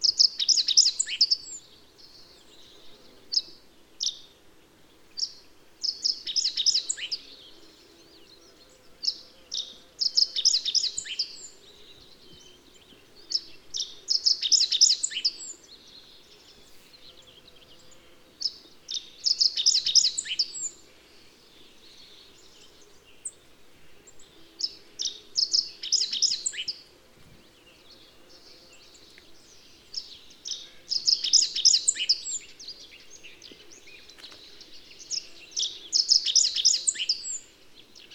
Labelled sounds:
Rock Bunting (Emberiza cia)
- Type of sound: song